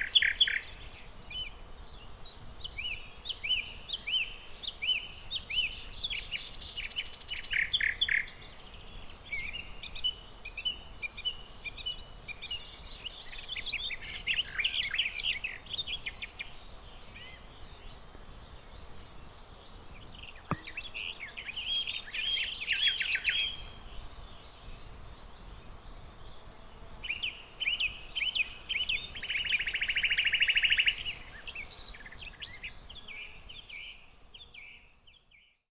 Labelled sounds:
Common Nightingale (Luscinia megarhynchos)
- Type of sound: song